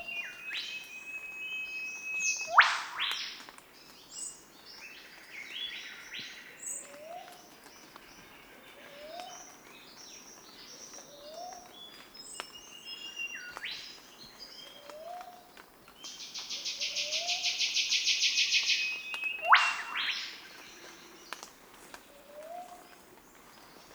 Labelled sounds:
Rufous Scrubbird (Atrichornis rufescens)
- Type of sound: song